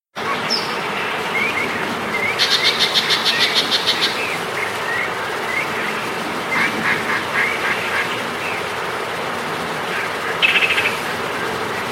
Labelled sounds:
Yellow-breasted Chat (Icteria virens)
- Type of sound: call, song, possible mimcry of nutting's flycatcher "wheep" calls incorporated into its song
- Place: Bill Williams River National Wildlife Refuge, Mohave/La Paz Counties, Arizona, United States
- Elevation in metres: 170
- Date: 2015-07-19 08:30